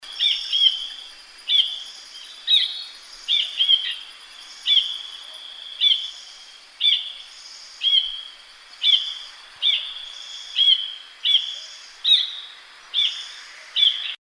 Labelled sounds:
Cinereous Bulbul (Hemixos cinereus)
- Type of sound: call
- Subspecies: connectens
- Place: Rafflesia Information Centre, Crocker Range, Sabah, Borneo, Malaysia
- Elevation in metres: 1400
- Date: 2008-06-29